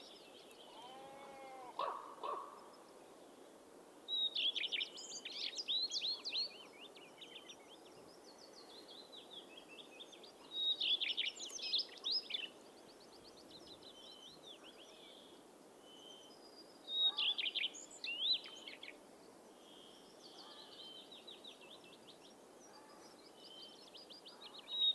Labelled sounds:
Common Redstart (Phoenicurus phoenicurus)
- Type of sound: song